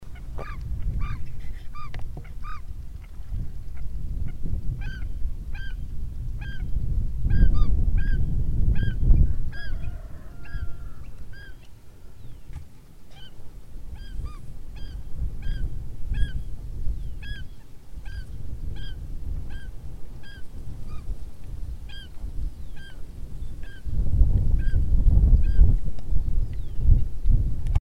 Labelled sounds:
Andean Gull (Chroicocephalus serranus)
- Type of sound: flight call
- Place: Namora, Cajamarca, Cajamarca, Peru
- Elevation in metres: 2800
- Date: 2016-10-22 10:00